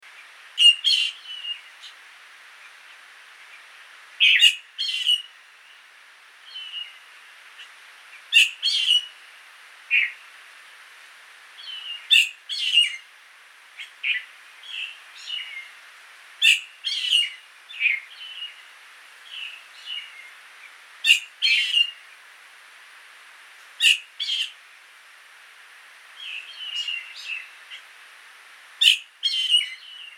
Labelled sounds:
Square-tailed Bulbul (Hypsipetes ganeesa)
- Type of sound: call
- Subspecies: humii
- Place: Sinharaja NP, Ratnapura, Sri Lanka
- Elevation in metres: 500
- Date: 2014-12-16